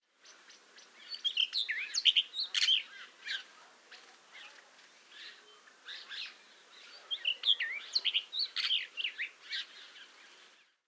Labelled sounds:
Blue Rock Thrush (Monticola solitarius)
- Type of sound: song
- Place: Siyazan, Azerbaijan
- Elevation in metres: 400
- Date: 2017-10-25 17:00